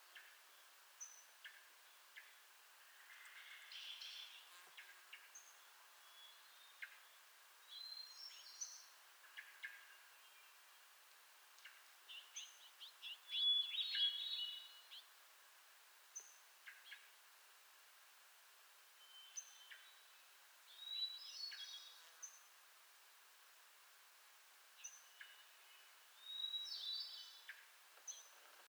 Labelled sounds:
Hermit Thrush (Catharus guttatus)